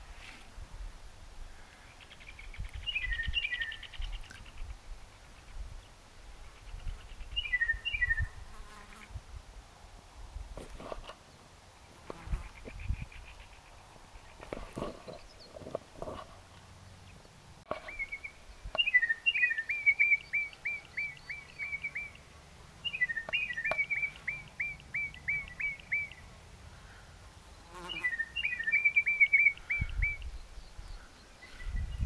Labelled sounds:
Bokmakierie (Telophorus zeylonus)
- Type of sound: call